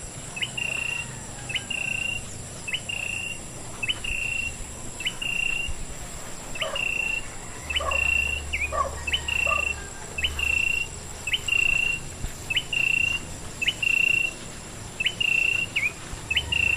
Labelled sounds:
Grey-backed Tailorbird (Orthotomus derbianus)
- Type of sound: song